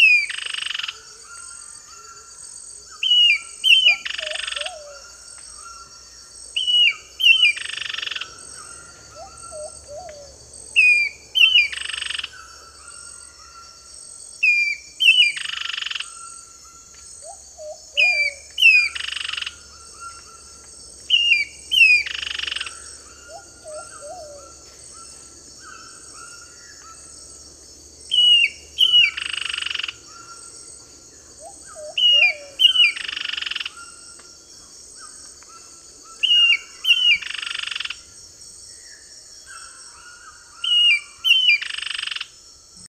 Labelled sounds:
Eastern Woodhaunter (Automolus subulatus)
- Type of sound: song